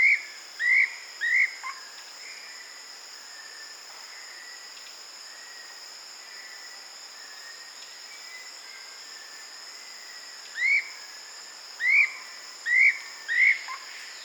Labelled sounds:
White-fronted Manakin (Lepidothrix serena)
- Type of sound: song